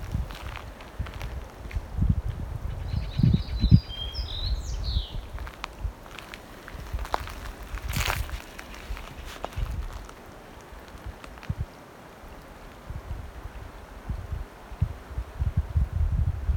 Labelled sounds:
Slate-colored Fox Sparrow (Passerella schistacea)
- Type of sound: song